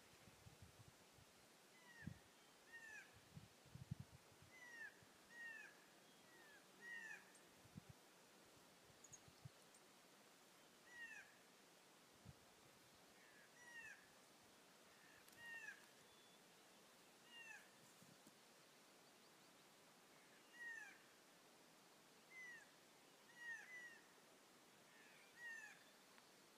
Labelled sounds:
Clark's Nutcracker (Nucifraga columbiana)
- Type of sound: call